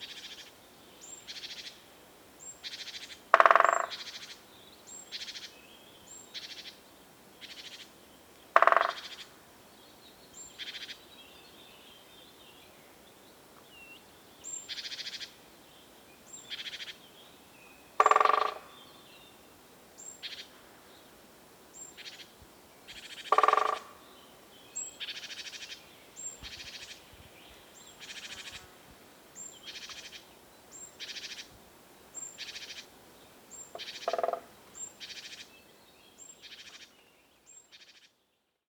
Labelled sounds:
Great Spotted Woodpecker (Dendrocopos major)
- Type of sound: drumming